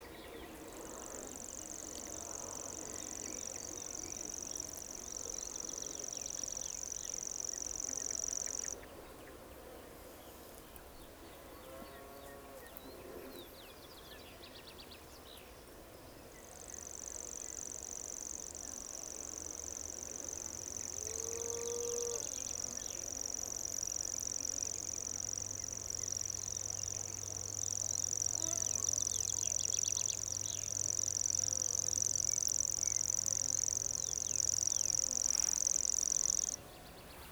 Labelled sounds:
Common Grasshopper Warbler (Locustella naevia)
- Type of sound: song
- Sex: male
- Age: adult
- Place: Shemalakovo, Yalchiksky District, Chuvashia Republic, Russian Federation
- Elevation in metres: 100
- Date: 2023-05-25 18:00